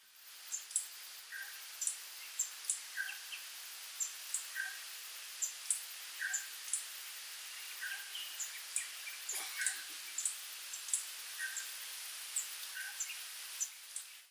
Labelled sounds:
Red-faced Crimsonwing (Cryptospiza reichenovii)
- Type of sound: call
- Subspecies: ocularis
- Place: Kibira Forest NP (Teza), Burundi
- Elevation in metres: 2200
- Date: 2019-07-14 09:15